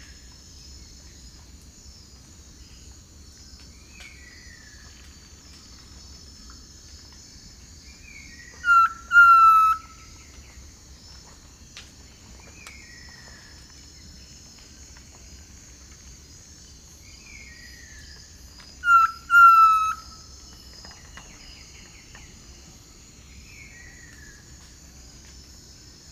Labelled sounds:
Ochre-striped Antpitta (Grallaria dignissima)
- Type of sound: song